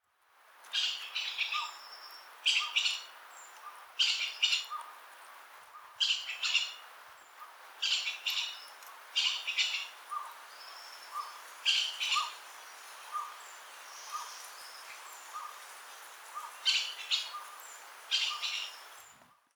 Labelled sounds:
Bay Woodpecker (Blythipicus pyrrhotis)
- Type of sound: call
- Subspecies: pyrrhotis
- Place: Yot Nam Mo-Tor Sip, forest north of Ban Namngart, Xiangkhouang, Laos
- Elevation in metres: 2000
- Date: 2023-02-12 11:00